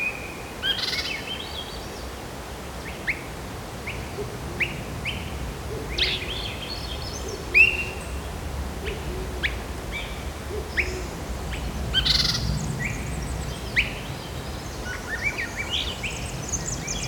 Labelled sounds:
Swainson's Thrush (Catharus ustulatus)